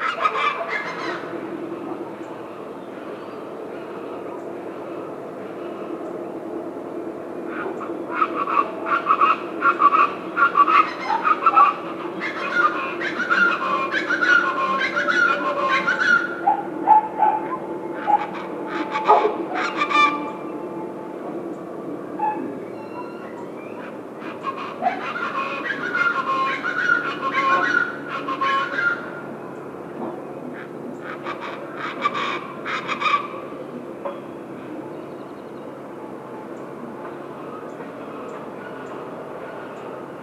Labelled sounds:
Plain Chachalaca (Ortalis vetula)
- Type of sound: song